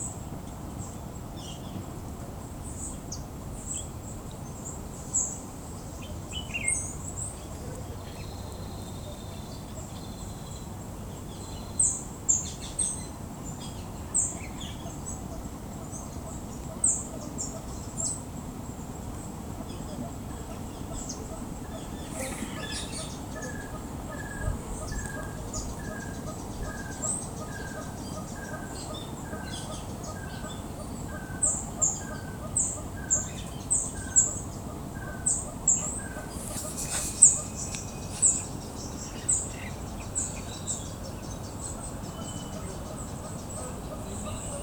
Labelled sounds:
African Pygmy Kingfisher (Ispidina picta)
- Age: adult
- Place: University Campus, Maiduguri, Borno, Nigeria
- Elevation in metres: 340
- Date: 2021-06-21 09:00